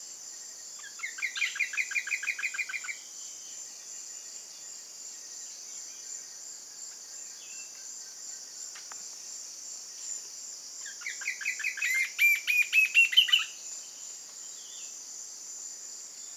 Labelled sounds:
Dusky Antbird (Cercomacroides tyrannina)
- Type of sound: duet, song
- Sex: female, male
- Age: adult
- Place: Pueblo Nuevo, Mitú, Colombia
- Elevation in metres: 200
- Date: 2023-03-07 6:30